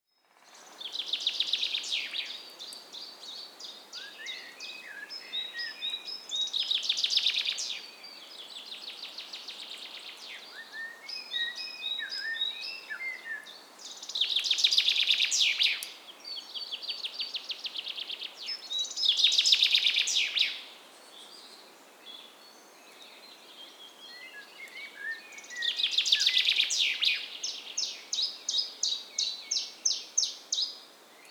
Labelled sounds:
Common Chaffinch (Fringilla coelebs)
- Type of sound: song
- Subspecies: transcaspia
- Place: Darkesh, Maneh Va Samalqan, North Khorasan Province, Iran
- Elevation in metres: 1600
- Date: 2022-04-30 06:20